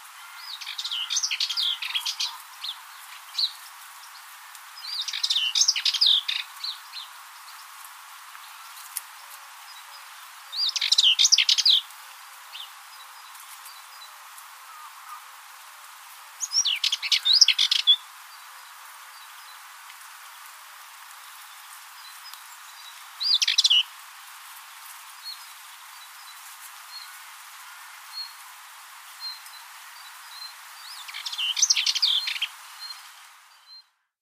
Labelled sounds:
Sardinian Warbler (Curruca melanocephala)
- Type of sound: song
- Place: Akhelia, Baf, Cyprus
- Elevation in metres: 20
- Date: 2016-04-07 10:00